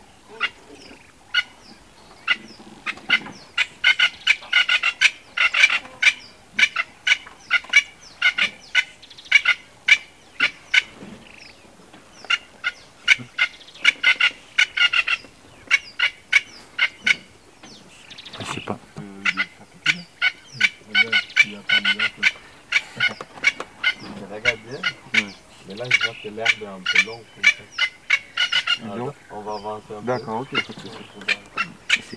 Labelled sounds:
Yellow-necked Spurfowl (Pternistis leucoscepus)
- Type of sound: call
- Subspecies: leucoscepus
- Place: Babati, Manyara Region, Tanzania
- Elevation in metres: 1200
- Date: 2018-06-14 11:30
- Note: In the busch. Maybe Pternistis leucoscepus ... or Numida meleagris ... Thank you for help. Bernard Validated 12/14/2020, after listening to XC451511